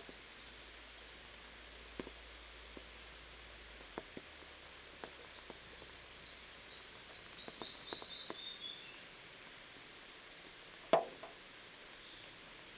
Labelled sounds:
Red-breasted Flycatcher (Ficedula parva)
- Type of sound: song